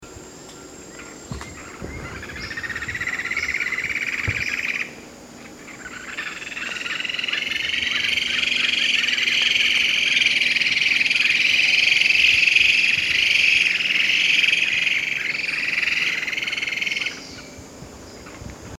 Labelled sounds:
White-eared Jacamar (Galbalcyrhynchus leucotis)
- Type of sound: song
- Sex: female, male
- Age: adult
- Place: Benjamin Constant, State of Amazonas, Brazil
- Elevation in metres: 80
- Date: 2020-09-26 08:00